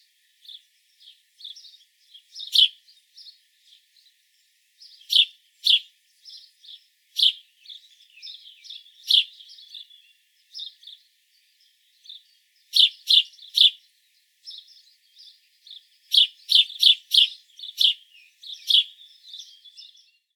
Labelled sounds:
House Sparrow (Passer domesticus)